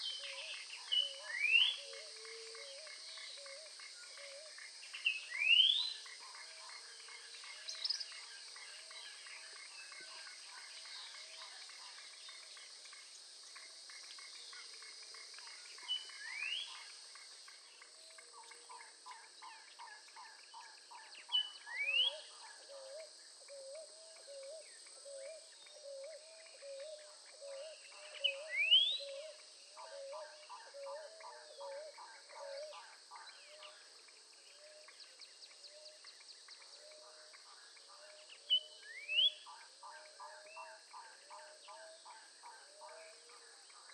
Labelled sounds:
Cinnamon-bellied Saltator (Saltator grandis)
- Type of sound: song